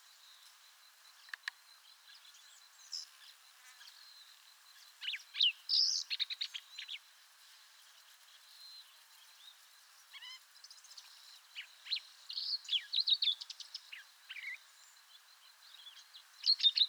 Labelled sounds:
Green-tailed Towhee (Pipilo chlorurus)